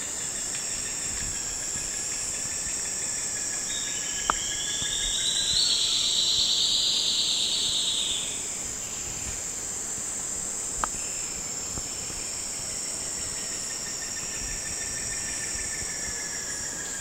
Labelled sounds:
Elegant Woodcreeper (Xiphorhynchus elegans)
- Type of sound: song